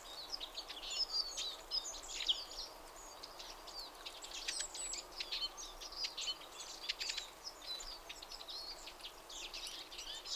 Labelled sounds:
Eurasian Siskin (Spinus spinus)